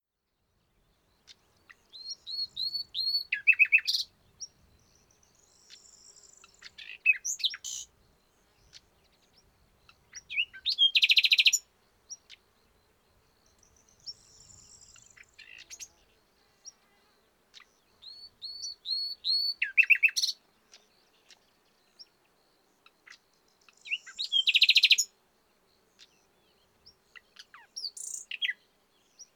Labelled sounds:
Common Nightingale (Luscinia megarhynchos)
- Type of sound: call, song
- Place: Hammam Bourguiba, Ain Draham, Jendouba, Tunisia
- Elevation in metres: 190
- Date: 2015-05-14 09:30
- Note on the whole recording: Calls at 1:59